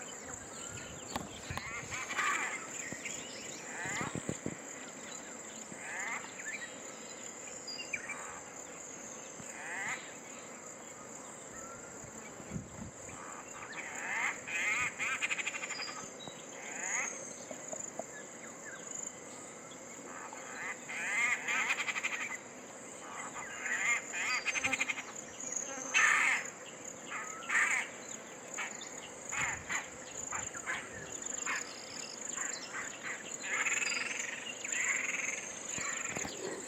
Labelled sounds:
Broad-billed Roller (Eurystomus glaucurus)
- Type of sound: call
- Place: Choma, Southern Province, Zambia
- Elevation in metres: 1200
- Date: 2016-12-15 15:00
- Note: Bird seen and heard calling from a tall tree in a farmyard in summer